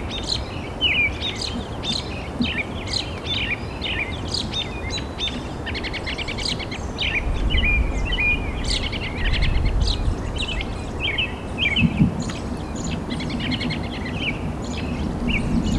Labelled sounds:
American Robin (Turdus migratorius)
- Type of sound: song